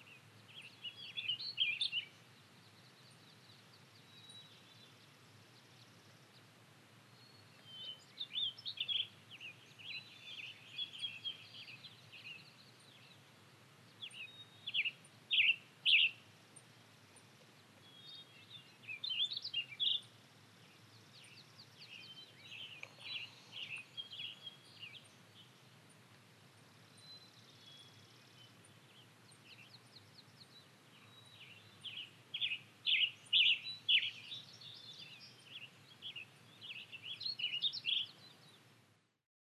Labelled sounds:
Western Tanager (Piranga ludoviciana)
- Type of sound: song